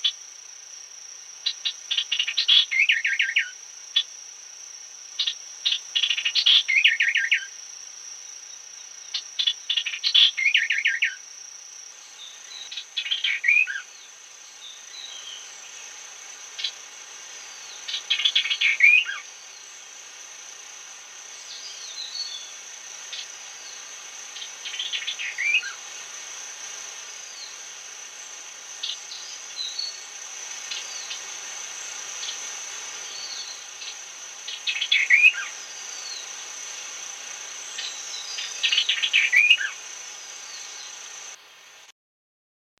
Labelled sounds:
Marsh Babbler (Pellorneum palustre)
- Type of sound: song